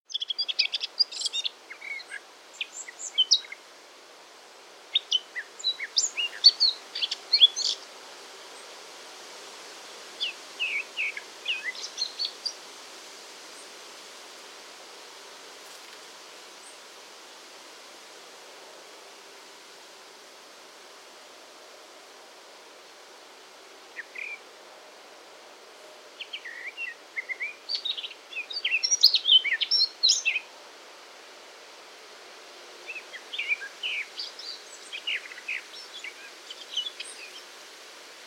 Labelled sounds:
Eurasian Blackcap (Sylvia atricapilla)
- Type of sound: song
- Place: Asp, Steinkjer, Trøndelag, Norway
- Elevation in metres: 30
- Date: 2020-07-02 18:00